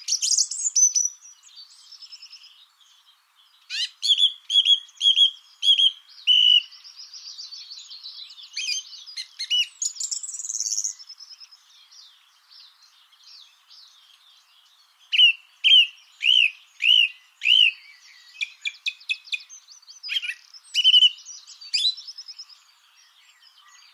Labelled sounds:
Song Thrush (Turdus philomelos)
- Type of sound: song